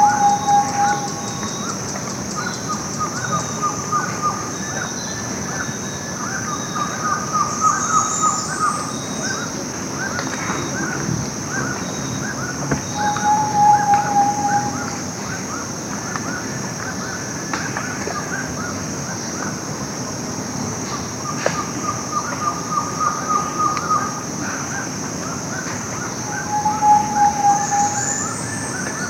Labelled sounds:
Thrush-like Antpitta (Myrmothera campanisona)
- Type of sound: song